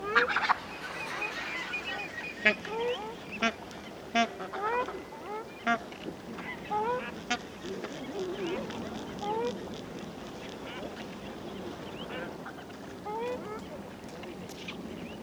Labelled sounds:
Bar-headed Goose (Anser indicus)
- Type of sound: nocturnal flight call
- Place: Ögiy, Ulziit, Arkhangai, Mongolia
- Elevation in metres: 1300
- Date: 2022-09-09 06:00